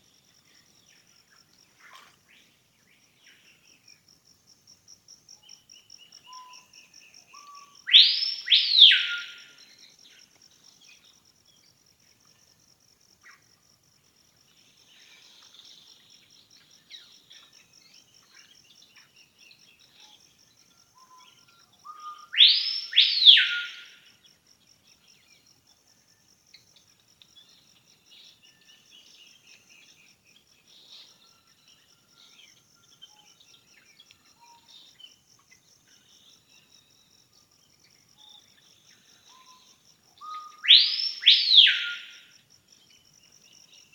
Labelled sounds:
Screaming Piha (Lipaugus vociferans)
- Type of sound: song